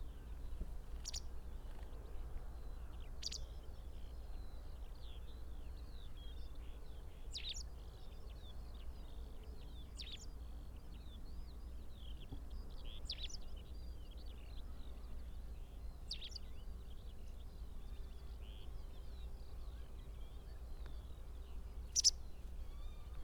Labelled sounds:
White Wagtail (Motacilla alba)